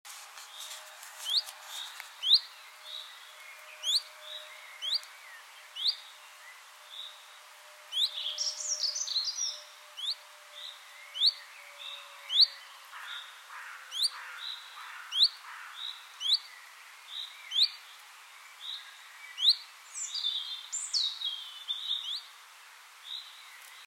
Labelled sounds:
Common Chiffchaff (Phylloscopus collybita)
- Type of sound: call
- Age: adult
- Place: Gemeinde Schlins (near Schlins), Feldkirch, Vorarlberg, Austria
- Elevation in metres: 550
- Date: 2020-04-04
- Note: two individuals meet, no aggression, one of them also singing, the other one mute, the days before just a singing male at this location, female just arrived?